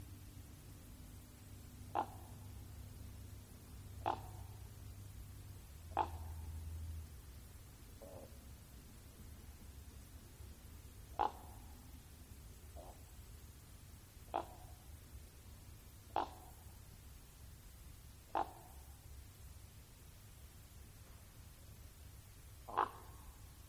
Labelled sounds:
Northern Raven (Corvus corax)
- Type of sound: call
- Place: Celle (near Faßberg), Lower Saxony, Germany
- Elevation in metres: 90
- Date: 2021-10-11 07:00